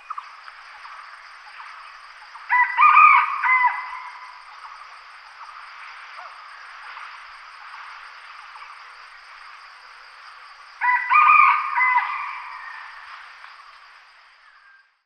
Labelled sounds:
Red Junglefowl (Gallus gallus)
- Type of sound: song